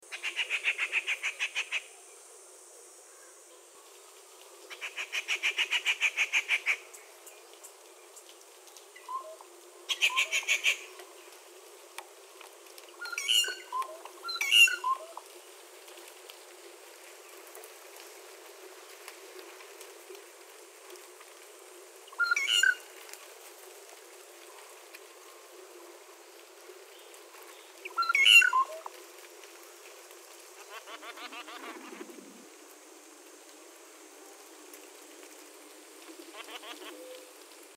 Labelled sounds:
Rufous Treepie (Dendrocitta vagabunda)
- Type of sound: call, song
- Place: Aldona, North Goa, Goa, India
- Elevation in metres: 0
- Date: 2012-05-15 09:16